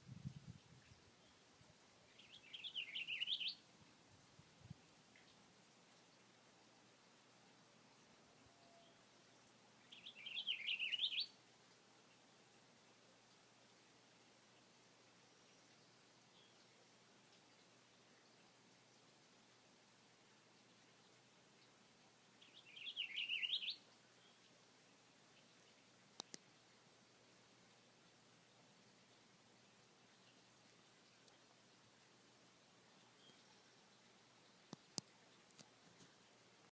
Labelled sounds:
Purple Finch (Haemorhous purpureus)
- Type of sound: song